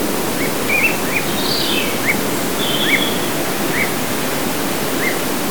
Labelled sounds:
Pied Avocet (Recurvirostra avosetta)
- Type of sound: flight call
- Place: Amersfoort, Amersfoort, Utrecht, Netherlands
- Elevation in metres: 10
- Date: 2017-05-08 04:10
- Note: Night recording in garden. I think Common Ringed Plover, but I am not sure